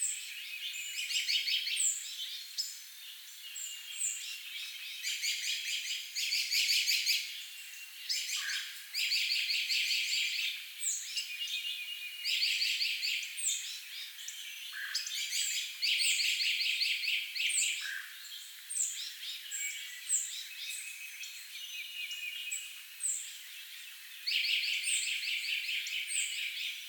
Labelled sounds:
American Robin (Turdus migratorius)
- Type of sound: song
- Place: Hendrix Habitat - Fairview, Williamson County, Tennessee, United States
- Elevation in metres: 260
- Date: 2020-05-30 07:30